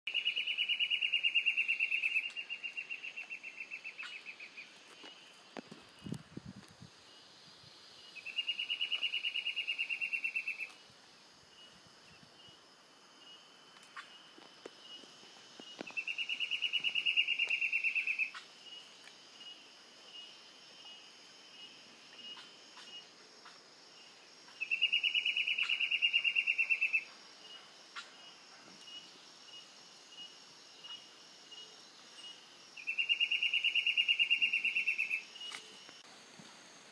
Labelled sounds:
Western Fire-eye (Pyriglena maura)
- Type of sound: song
- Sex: female, male
- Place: Refugio Los Volcanes, Santa Cruz, Bolivia
- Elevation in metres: 1100
- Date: 2015-11-18 09:00